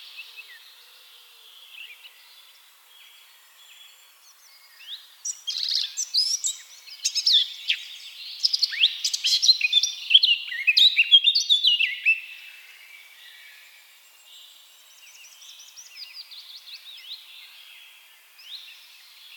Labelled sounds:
Eurasian Blackcap (Sylvia atricapilla)